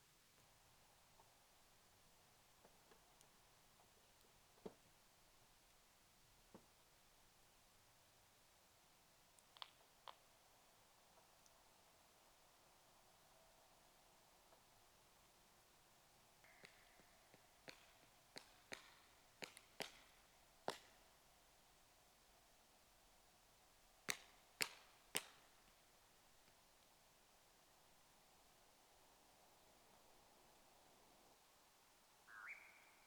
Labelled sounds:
European Nightjar (Caprimulgus europaeus)